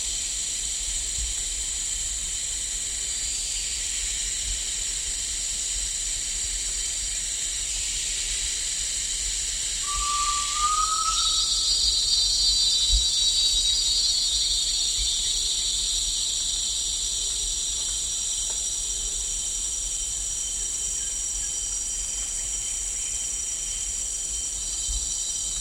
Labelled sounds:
Bornean Peacock-Pheasant (Polyplectron schleiermacheri)
- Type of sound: song